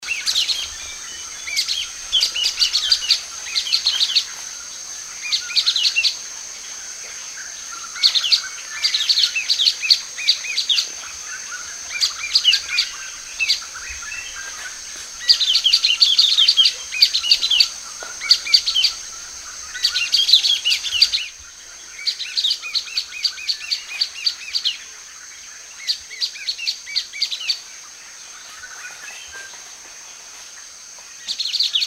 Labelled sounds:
White-chinned Prinia (Schistolais leucopogon)
- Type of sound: song
- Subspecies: leucopogon
- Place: Lake Barombi Mbo, Cameroon
- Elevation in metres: 700
- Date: 2012-03-28
- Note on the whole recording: two birds moving through head high grasses and foliage in farmland near the start of the forest